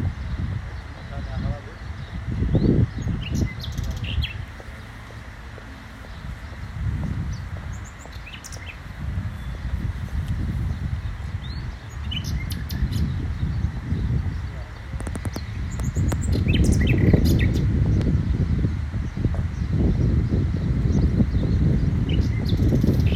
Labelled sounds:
Common Nightingale (Luscinia megarhynchos)
- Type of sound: song